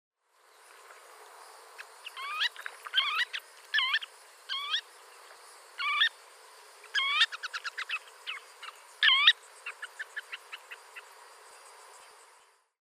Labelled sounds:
Stilt Sandpiper (Calidris himantopus)
- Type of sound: call
- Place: Biolab Road, Canaveral National Seashore, Brevard County, Florida, United States
- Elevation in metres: 0
- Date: 2013-07-25 12:46
- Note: two birds on shore